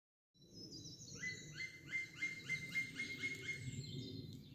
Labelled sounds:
Black Woodpecker (Dryocopus martius)
- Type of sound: song
- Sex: female
- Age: adult
- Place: Sila National Park, Province of Cosenza, Calabria, Italy
- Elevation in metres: 1600
- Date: 2022-05-13 11:00